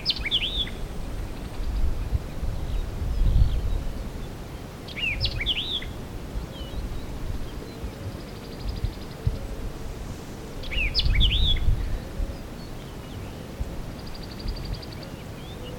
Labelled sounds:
White-eyed Vireo (Vireo griseus)
- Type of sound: song